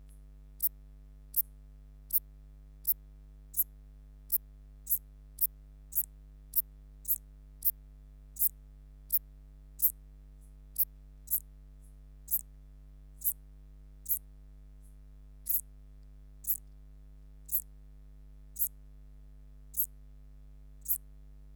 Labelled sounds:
Uvarov's Marbled Bush-cricket (Eupholidoptera uvarovi)
- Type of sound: calling song